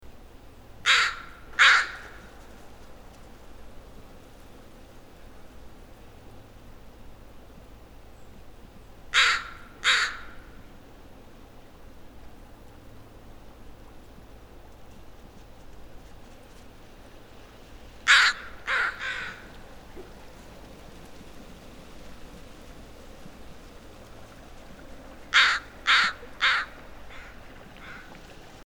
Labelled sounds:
American Crow (Corvus brachyrhynchos)
- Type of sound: call
- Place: English Camp, San Juan Island National Historical Park, San Juan Co., Washington, United States
- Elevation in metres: 0
- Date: 2011-04-22 15:00
- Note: natural vocalization. Crows in NW Washington are somewhat questionable as to specific identity, but the ones on the San Juan Islands are reputed to be good Northwestern Crows